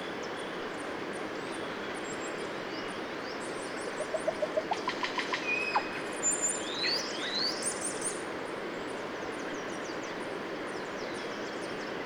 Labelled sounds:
Slate-colored Seedeater (Sporophila schistacea)
- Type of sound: song